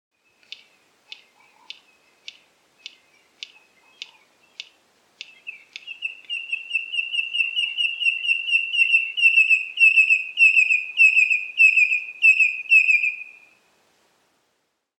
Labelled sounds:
Red-crested Korhaan (Lophotis ruficrista)
- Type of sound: song
- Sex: male
- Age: adult
- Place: Near Malelane Gate, Kruger National Park, Ehlanzeni District Municipality, Mpumalanga, South Africa
- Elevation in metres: 320
- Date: 1991-08-26 08:30
- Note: A male uttering a single territorial song phrase, including introductory bill snapping, from beneath a small tree in grassy savanna. Original analogue recording digitized. Minimal high pass filtering applied; normalized to -6dB